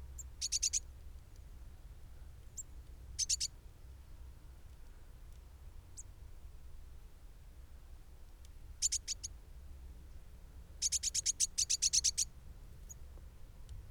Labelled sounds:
Eurasian Blue Tit (Cyanistes caeruleus)
- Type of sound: call